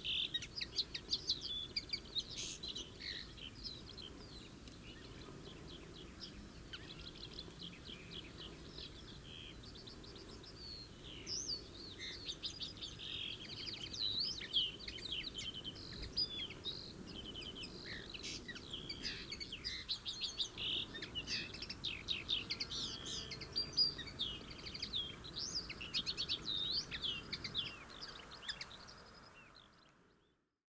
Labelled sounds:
Common Linnet (Linaria cannabina)
- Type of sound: song